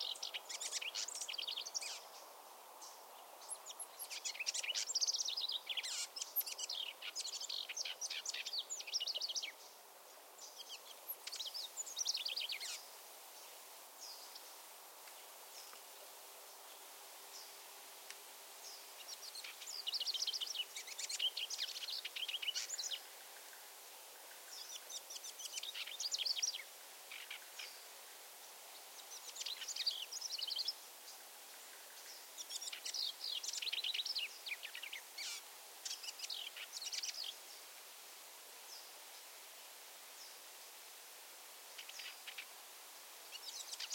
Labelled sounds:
House Wren (Troglodytes aedon)
- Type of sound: song